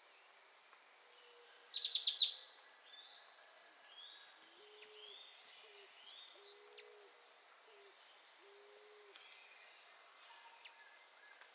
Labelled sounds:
Black-throated Antbird (Myrmophylax atrothorax)